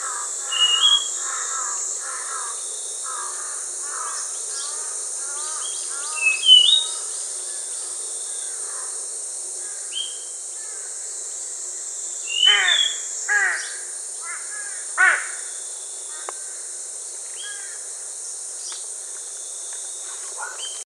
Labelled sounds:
Ryukyu Flycatcher (Ficedula owstoni)
- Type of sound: song